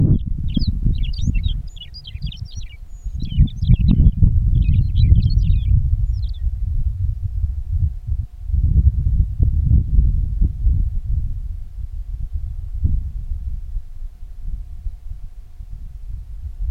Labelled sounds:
Thick-billed Longspur (Rhynchophanes mccownii)
- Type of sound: song
- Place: Kevin Rim, Toole County, Montana, United States
- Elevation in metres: 1200
- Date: 2014-06-15 10:04